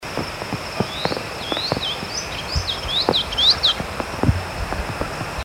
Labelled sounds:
Rufous-banded Honeyeater (Conopophila albogularis)
- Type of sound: song
- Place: 'Bluff Inn Motel', mile 17 from Port Moresby on Sogeri road, Papua New Guinea
- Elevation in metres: 50
- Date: 2006-12-29 17:35
- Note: Seen well. Ref.: NK (A 601)